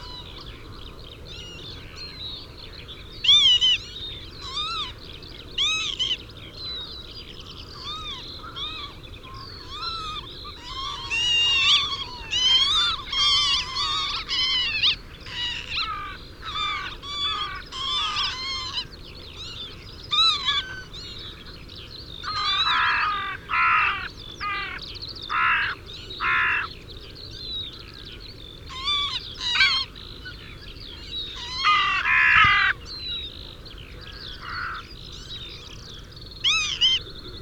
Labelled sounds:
Northern Lapwing (Vanellus vanellus)